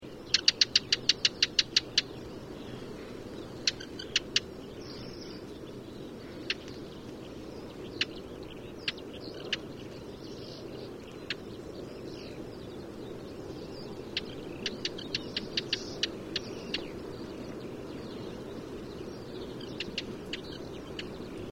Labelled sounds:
Subalpine Warbler (Sylvia cantillans)
- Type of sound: call
- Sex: male
- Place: L'Anoia (near Pujalt), Barcelona, Catalonia, Spain
- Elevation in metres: 700
- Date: 2017-04-11 09:30